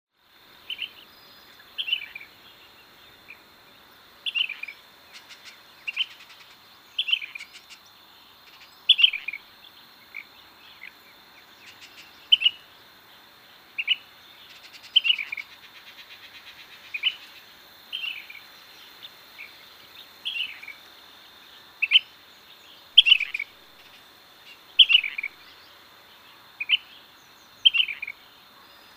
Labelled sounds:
Ash-throated Flycatcher (Myiarchus cinerascens)
- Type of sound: dawn song
- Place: Falcon County Park (near Falcon State Park), Starr Co, Texas, United States
- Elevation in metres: 100
- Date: 2015-05-10 07:21